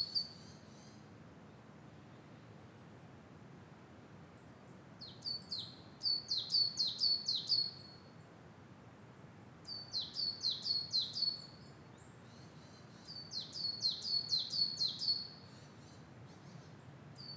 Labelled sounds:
Coal Tit (Periparus ater)
- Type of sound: song